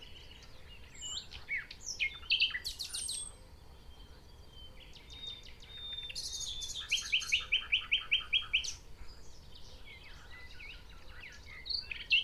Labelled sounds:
Common Nightingale (Luscinia megarhynchos)
- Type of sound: song